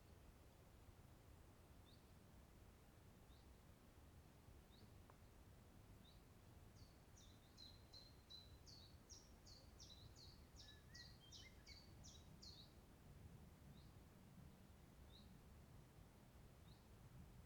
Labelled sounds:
Common Chiffchaff (Phylloscopus collybita)